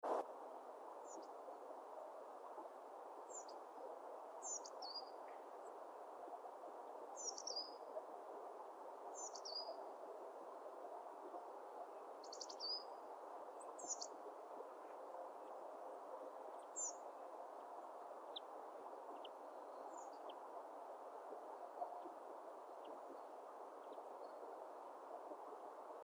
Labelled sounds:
Coal Tit (Periparus ater)
- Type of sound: call
- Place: Augsburg, Haunstetten-Ost, east of awo-heim in the wood, Germany
- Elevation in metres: 500
- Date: 2018-01-24 10:00